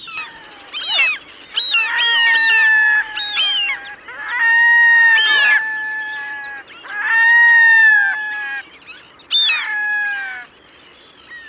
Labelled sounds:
Red-throated Loon (Gavia stellata)
- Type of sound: song
- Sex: female, male
- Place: Lake Prestvannet, Tromsø, Troms, Norway
- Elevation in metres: 100
- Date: 2015-05-29 06:00